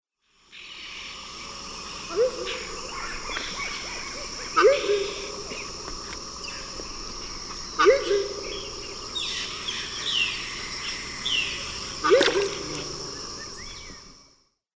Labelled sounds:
Horned Screamer (Anhima cornuta)
- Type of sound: call
- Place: Sucumbíos: 'La Selva Jungle Lodge', n bank Río Napo, Ecuador
- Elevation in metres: 220